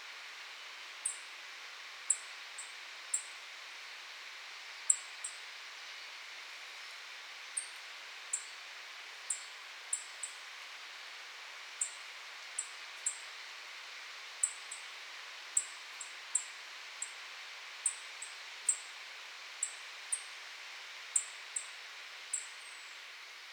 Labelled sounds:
Black-faced Bunting (Emberiza spodocephala)
- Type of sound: call